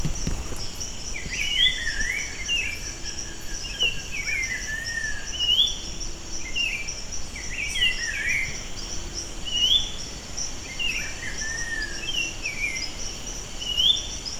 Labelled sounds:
Black-billed Thrush (Turdus ignobilis)
- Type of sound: song
- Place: CICRA, PE, Peru
- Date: 2007-12-11 04:59
- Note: track T1662. Habitat: Terra firme. Weather: Calm, overcast. Perch height: ?m. Distance to observer: ?m. Id-ed by: Voice. Sex of main vocalizer: M?. Number vocalizing: 1